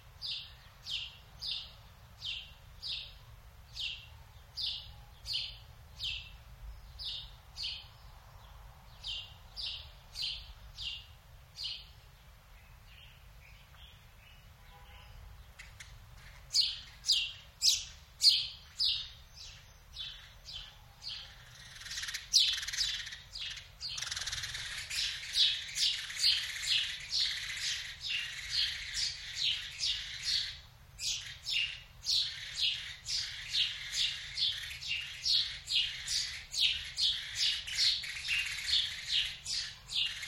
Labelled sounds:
House Sparrow (Passer domesticus)